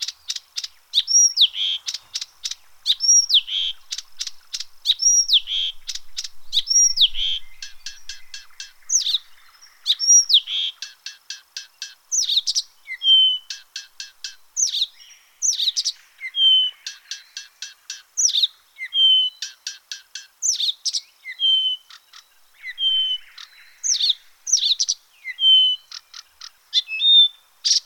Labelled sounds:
Blyth's Reed Warbler (Acrocephalus dumetorum)